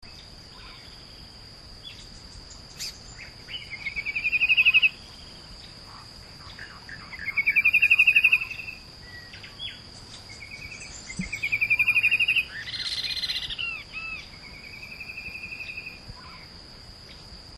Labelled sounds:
Grey-capped Warbler (Eminia lepida)
- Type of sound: duet, song
- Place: Dunga, Kisumu, Kenya
- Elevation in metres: 1150
- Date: 2011-01-18 10:00